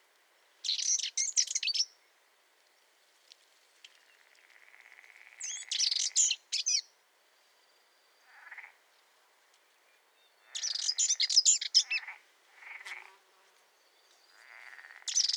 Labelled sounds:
Moltoni's Warbler (Curruca subalpina)
- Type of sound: song
- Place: Ersa, Haute-Corse, Corsica, France
- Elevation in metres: 0
- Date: 2019-04-15 07:00